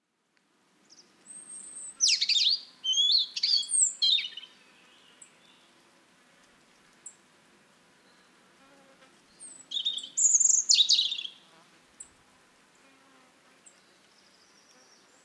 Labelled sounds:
European Robin (Erithacus rubecula)
- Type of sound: song
- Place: Costa del Sol (near Benahavís), Málaga, Andalucía, Spain
- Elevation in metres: 200
- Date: 2016-03-09 09:00